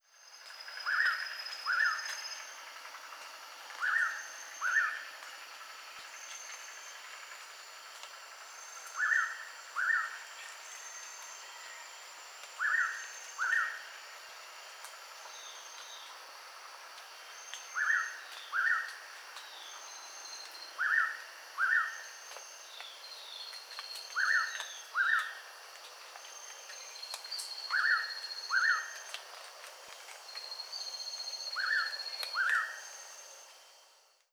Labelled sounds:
Blue-winged Pitta (Pitta moluccensis)
- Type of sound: song
- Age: adult
- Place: Na Hin Forest, Khammouane Province, Laos
- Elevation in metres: 190
- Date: 2019-05-12 07:00